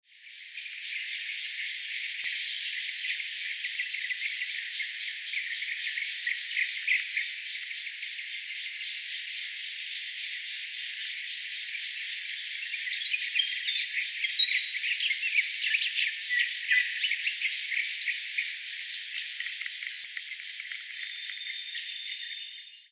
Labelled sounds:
Abbott's Starling (Poeoptera femoralis)
- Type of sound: call, song
- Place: Gatwamba Forest, Kenya
- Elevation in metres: 2300
- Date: 2015-11-02 10:55
- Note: Call notes and song of male while female visited nest hole. Similar vocalizations repeated with each visit of pair to nest tree, and only given while female was at the nest